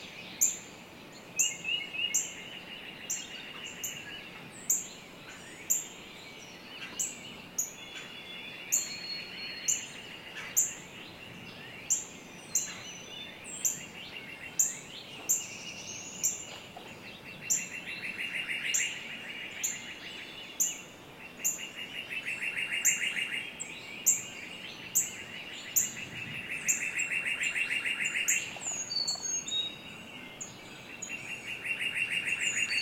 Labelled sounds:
Northern Cardinal (Cardinalis cardinalis)
- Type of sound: call
- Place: Hendrix Habitat - Fairview, Williamson County, Tennessee, United States
- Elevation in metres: 260
- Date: 2019-04-14 06:30
- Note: Recorded on: H4n Pro with Sennheiser ME66